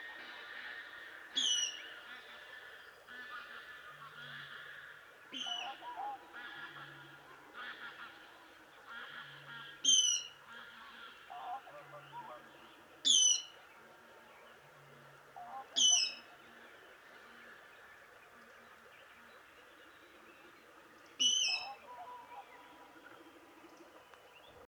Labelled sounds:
Water Rail (Rallus aquaticus)
- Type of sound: call